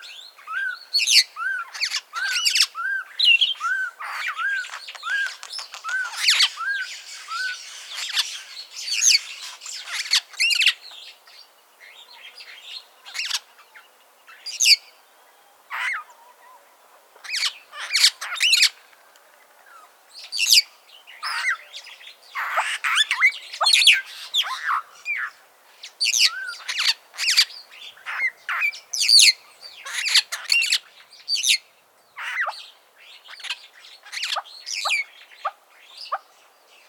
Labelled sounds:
Rüppell's Starling (Lamprotornis purpuroptera)
- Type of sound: song